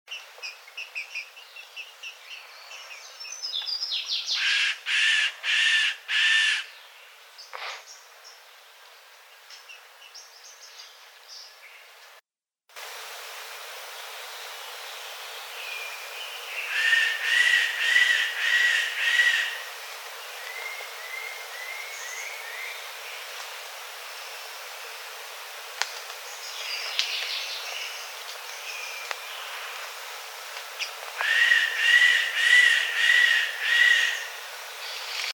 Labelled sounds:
Yellow-throated Woodpecker (Piculus flavigula)
- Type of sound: song
- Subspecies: erythropis
- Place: Boa Nova, Wet Forest, state of Bahia, Brazil
- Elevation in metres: 700
- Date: 2004-09-16 00:00